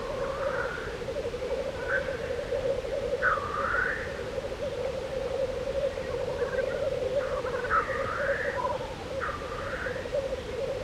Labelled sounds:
Black Grouse (Lyrurus tetrix)
- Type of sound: song